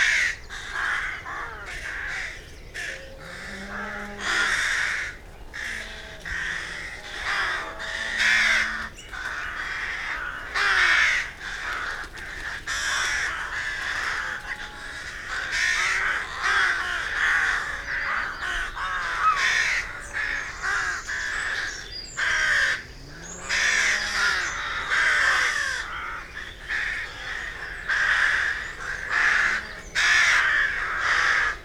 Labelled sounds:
Rook (Corvus frugilegus)